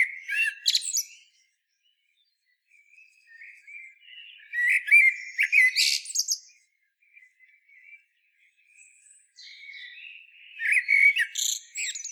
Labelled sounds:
Common Blackbird (Turdus merula)
- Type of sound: song